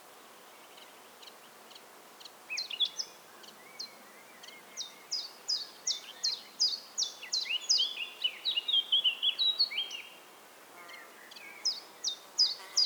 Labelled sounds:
Common Chiffchaff (Phylloscopus collybita)
- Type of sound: song